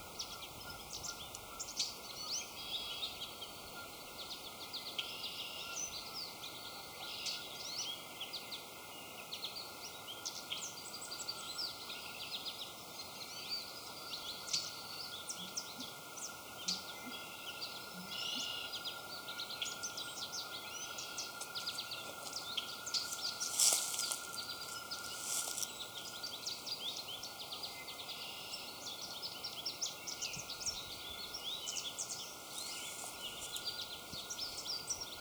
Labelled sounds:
American Bittern (Botaurus lentiginosus)
- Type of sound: song